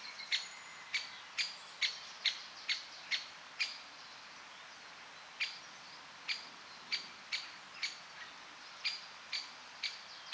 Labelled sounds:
Great Spotted Woodpecker (Dendrocopos major)
- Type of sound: call